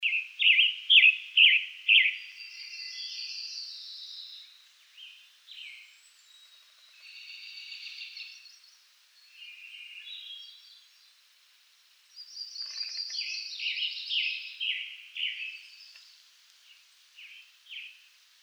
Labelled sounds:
Western Tanager (Piranga ludoviciana)
- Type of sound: song
- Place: Beatton Provincial Park, British Columbia, Canada
- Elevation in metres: 700
- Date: 2014-06-18 08:58
- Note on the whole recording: Individuals Nos. 2-4 (three birds singing from the canopy)